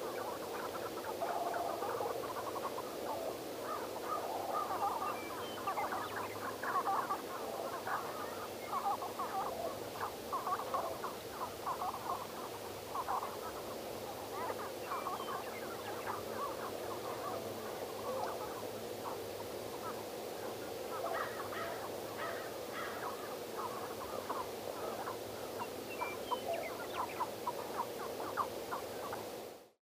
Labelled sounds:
Sharp-tailed Grouse (Tympanuchus phasianellus)
- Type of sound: call